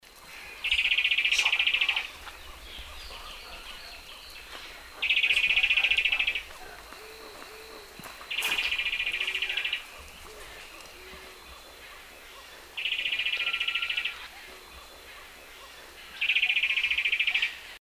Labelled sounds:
Trilling Gnatwren (Ramphocaenus melanurus)
- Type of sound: song
- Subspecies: rufiventris
- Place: Guatemala Tikal National Park, old airstrip, Peten, Guatemala
- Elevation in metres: 240
- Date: 2013-03-11 07:00